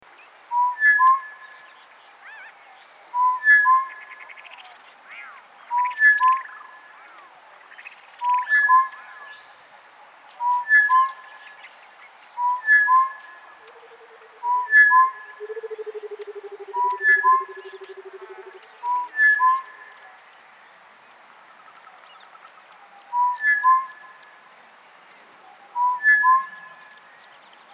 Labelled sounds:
Tropical Boubou (Laniarius major)
- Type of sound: call
- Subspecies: ambiguus
- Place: PDs Patch, W of Arusha, Arusha Region, Tanzania
- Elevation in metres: 1400
- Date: 2017-11-07 13:35